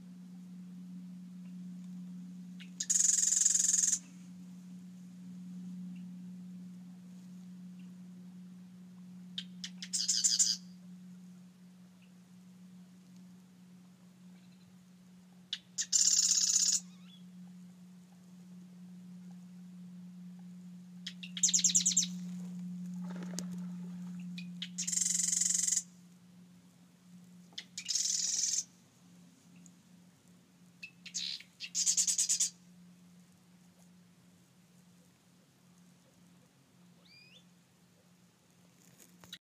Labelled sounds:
Marsh Wren (Cistothorus palustris)
- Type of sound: song